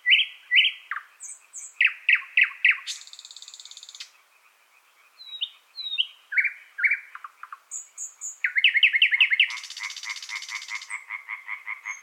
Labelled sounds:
Thrush Nightingale (Luscinia luscinia)
- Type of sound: song